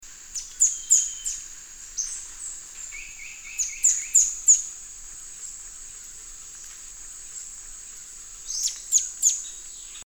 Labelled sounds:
Slender-billed Xenops (Xenops tenuirostris)
- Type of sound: song
- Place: Yasuní Research Station, Parque Nacional Yasuní, Orellana, Ecuador
- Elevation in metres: 250
- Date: 2011-01-06 09:20